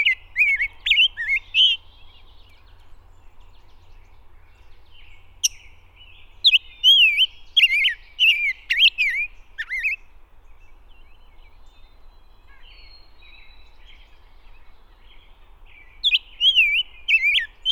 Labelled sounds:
Rose-breasted Grosbeak (Pheucticus ludovicianus)